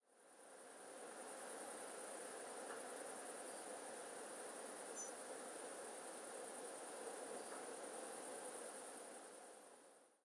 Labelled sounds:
Spotted Flycatcher (Muscicapa striata)
- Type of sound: nocturnal flight call
- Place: Landsort, Nynäshamn Municipality, Stockholms län, Sweden
- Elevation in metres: 10
- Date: 2022-08-18 02:00